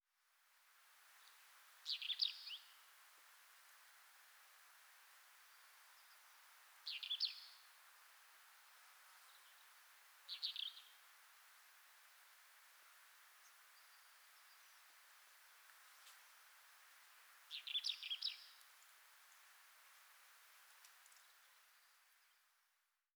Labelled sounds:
Pied Wheatear (Oenanthe pleschanka)
- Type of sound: song
- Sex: male
- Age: adult
- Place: Kokpek, Enbekshikazakh District, Almaty Province, Kazakhstan
- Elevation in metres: 1100
- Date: 2023-06-11 09:00